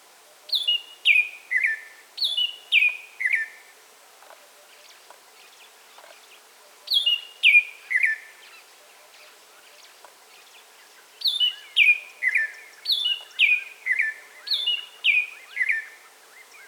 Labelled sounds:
Spotted Palm Thrush (Cichladusa guttata)
- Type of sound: song
- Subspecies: intercalans
- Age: adult
- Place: Kilalinda, Tsavo, Makueni County, Kenya
- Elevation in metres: 500
- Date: 2020-10-21 07:46
- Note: Calling from top of small thorn tree, about 3 metres high. Recording extracted from camera video. Amplified and high pass filter applied using Audacity